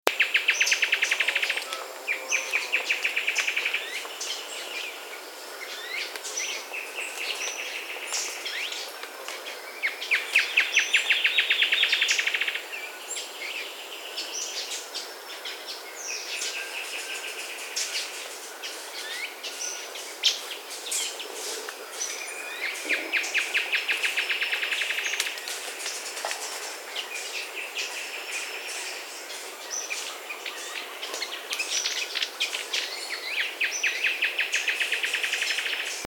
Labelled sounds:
Spot-tailed Antwren (Herpsilochmus sticturus)
- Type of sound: song
- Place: Rio Caura south of Maripa, Bolivar, Venezuela
- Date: 2007-01-05 08:45